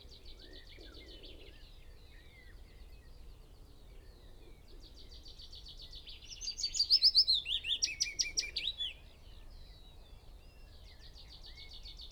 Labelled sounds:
Willow Warbler (Phylloscopus trochilus)
- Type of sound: song